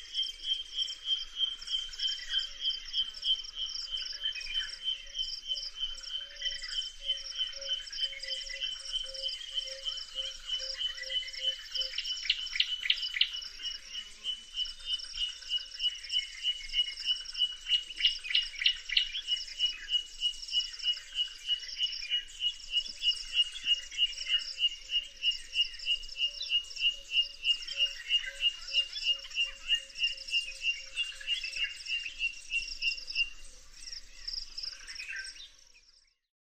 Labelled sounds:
Olive-green Camaroptera (Camaroptera chloronota)
- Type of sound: song